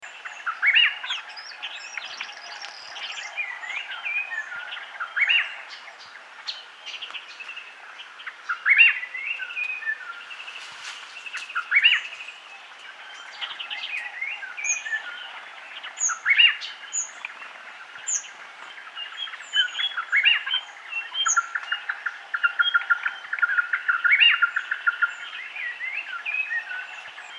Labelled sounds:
Uluguru Greenbul (Arizelocichla neumanni)
- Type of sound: song
- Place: Kilosa, Morogoro Region, Tanzania
- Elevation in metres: 1900
- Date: 2017-10-14 14:52